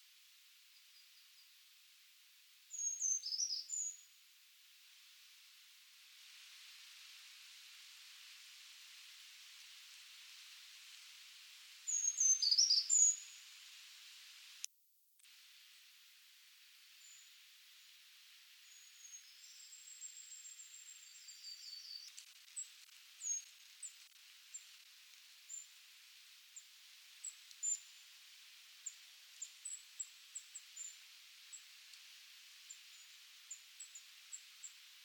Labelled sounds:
Brown Creeper (Certhia americana)